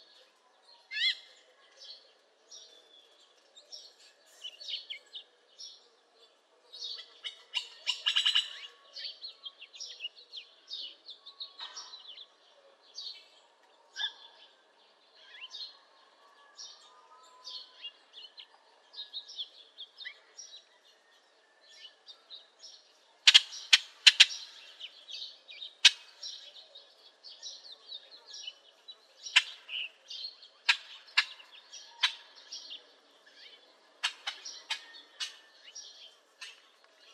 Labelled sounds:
Great-tailed Grackle (Quiscalus mexicanus)